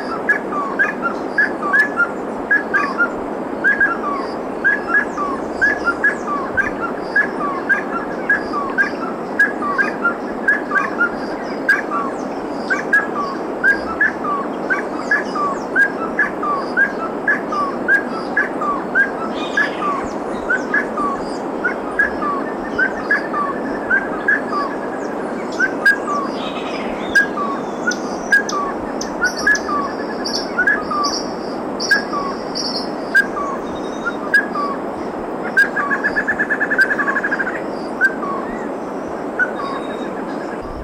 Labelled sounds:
Chestnut-headed Crake (Rufirallus castaneiceps)